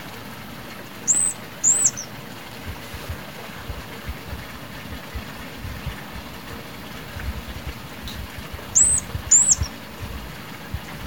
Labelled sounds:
Tawny-rumped Tyrannulet (Phyllomyias uropygialis)
- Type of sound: song
- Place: Humedal Laguna de Los Tunjos, PNN Sumapaz, Colombia
- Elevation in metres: 3700
- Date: 2019-11-12 07:33